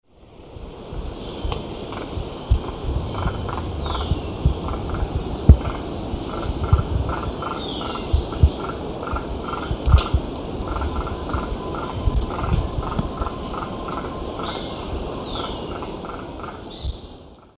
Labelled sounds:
Black-streaked Puffbird (Malacoptila fulvogularis)
- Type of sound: song
- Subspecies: fulvogularis
- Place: Morona-Santiago: w-slope Cord. de Cutucú, Ecuador
- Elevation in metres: 1490
- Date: 2002-08-19 08:00